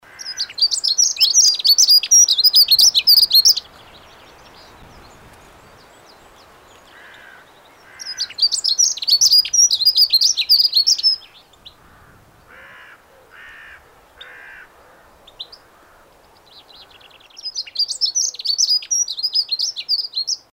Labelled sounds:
Dunnock (Prunella modularis)
- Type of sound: song
- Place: Blackness, Falkirk, Scotland, United Kingdom
- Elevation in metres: 0
- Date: 2013-05-12 06:30